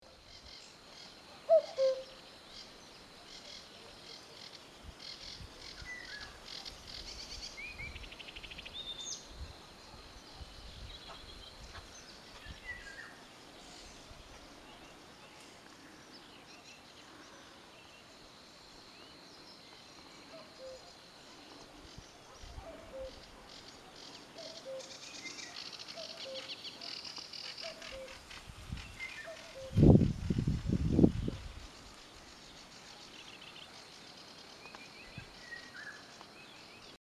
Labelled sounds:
Common Cuckoo (Cuculus canorus)
- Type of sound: call, song
- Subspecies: canorus
- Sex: male
- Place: Toky, Pidvolochys'kyi district, Ternopil's'ka oblast, Ukraine
- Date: 2017-05-14 11:23